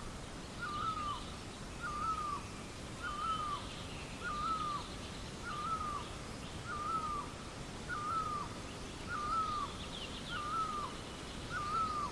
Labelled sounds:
Great Barbet (Psilopogon virens)